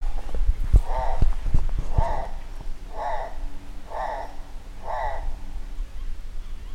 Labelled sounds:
Schalow's Turaco (Tauraco schalowi)
- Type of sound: call
- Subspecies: schalowi
- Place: Gibb's Farm, Karatu, Manyara, Tanzania
- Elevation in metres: 1600
- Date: 2010-07-29 11:30
- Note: Only single phrase of call recorded; bird seen after recording was taken, and responded vocally to playback of this recording. Habitat: wet montane forest